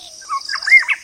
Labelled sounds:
Black-hooded Oriole (Oriolus xanthornus)
- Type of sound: song
- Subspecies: ceylonensis
- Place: Palm Garden Hotel, Anuradhapura, North Central Province, Sri Lanka
- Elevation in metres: 110
- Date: 2014-12-09 06:30